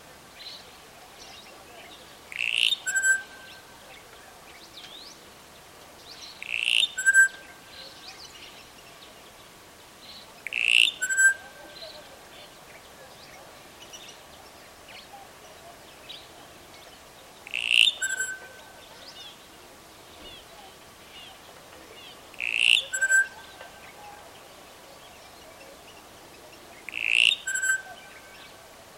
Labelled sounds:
Bokmakierie (Telophorus zeylonus)
- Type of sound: song
- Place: Breede River DC, Cape Winelands, Western Cape, South Africa
- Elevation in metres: 440
- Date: 2017-07-25 08:36
- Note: hlee tooroor - glorious ringing call that echoes through the valley - always brings a smile to my face and makes it a good day :-)